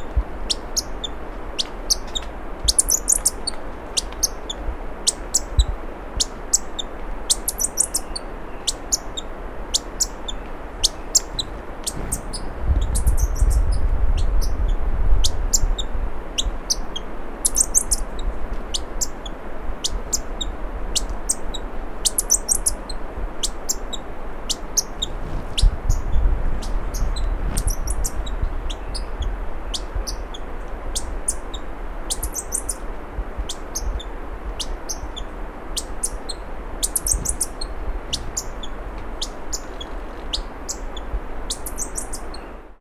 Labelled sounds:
Violet-throated Starfrontlet (Coeligena violifer)
- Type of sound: Song?